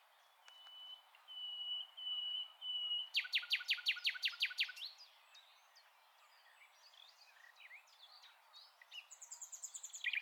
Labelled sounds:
Common Nightingale (Luscinia megarhynchos)
- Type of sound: song
- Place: Fishers Green, Lea Valley Park, United Kingdom
- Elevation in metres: 20
- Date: 2020-05-24 06:00